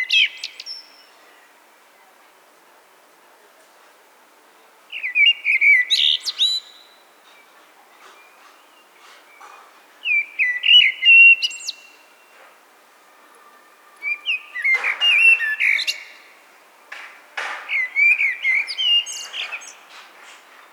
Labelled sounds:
Common Blackbird (Turdus merula)
- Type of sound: song